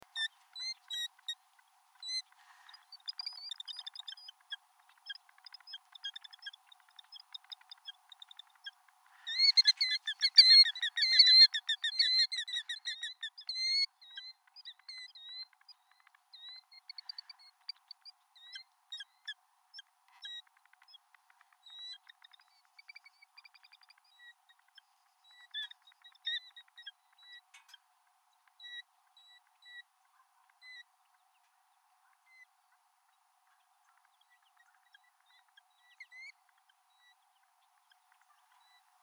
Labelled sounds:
Killdeer (Charadrius vociferus)
- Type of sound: call
- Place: Brady, McCulloch County, Texas, United States
- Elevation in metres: 550
- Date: 2015-12-01 11:30
- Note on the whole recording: 2 individuals calling to each other in some sort of display that involved tail fanning and bowing